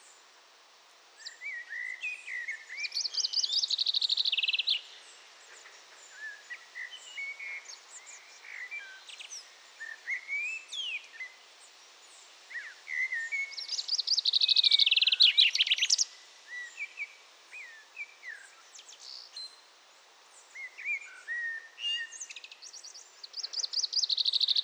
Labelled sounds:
Common Chaffinch (Fringilla coelebs)
- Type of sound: song
- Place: Arrondissement de Rouen (near Jumièges), Seine-Maritime, Normandie, Abbaye de Jumièges, France
- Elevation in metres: 10
- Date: 2022-05-20 16:00